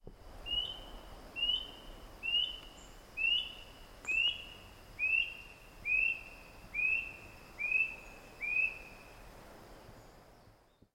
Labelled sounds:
Rusty-breasted Cuckoo (Cacomantis sepulcralis)
- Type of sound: song
- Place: Behind Blue Beach, Indonesia
- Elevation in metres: 40
- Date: 2017-07-18 12:30
- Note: Not seen; calling from elevated perch in degraded forest just inland from beach. Location co-ordinates approximate